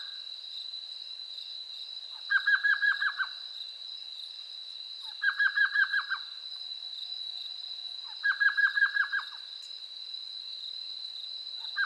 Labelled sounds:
Elf Owl (Micrathene whitneyi)